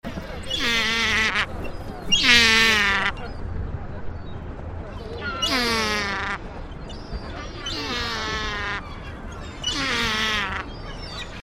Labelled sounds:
Caspian Gull (Larus cachinnans)
- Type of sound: short call
- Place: Hamburg, Hamburg, Germany
- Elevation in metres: 0
- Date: 2019-11-24 11:00